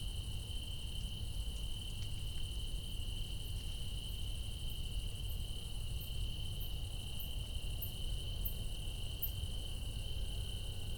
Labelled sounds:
European Free-tailed Bat (Tadarida teniotis)
- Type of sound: echolocation
- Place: Bernex, Genève, Genève, Switzerland
- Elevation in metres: 460
- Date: 2023-08-21 02:00
- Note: Normalized to -24dB (-3dB sounds very agressive as there are only crickets and bats). Maybe also a Noctule or other bat species near the end... Mixed countryside with oak woods, patches of prairie, fruit trees, fallows, isolated trees and bushes